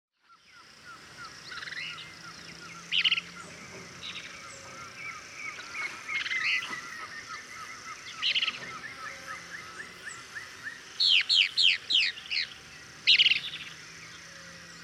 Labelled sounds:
Plain-crested Elaenia (Elaenia cristata)
- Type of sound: song
- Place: Zanderij, Airport area, Suriname
- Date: 2014-03-14